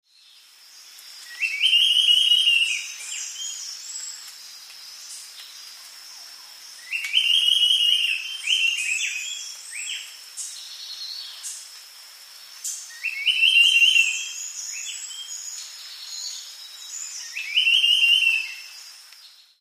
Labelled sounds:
Bright-rumped Attila (Attila spadiceus)
- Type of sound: song
- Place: Rancho Naturalista, Costa Rica
- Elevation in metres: 950
- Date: 2016-09-22 06:30
- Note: Background birds include Tawny-chested Flycatcher, Orange-billed Sparrow, and White-breasted Wood Wren. Low-pass filter was used; recorded near the moth light in forested area